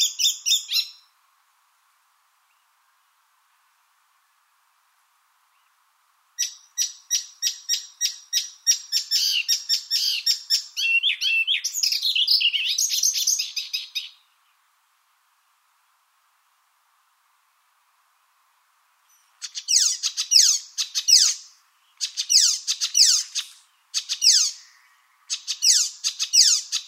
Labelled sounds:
Icterine Warbler (Hippolais icterina)
- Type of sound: song